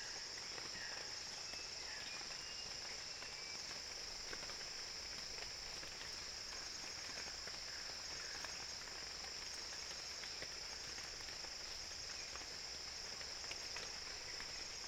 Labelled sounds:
Wilson's Bird-of-paradise (Diphyllodes respublica)
- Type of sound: song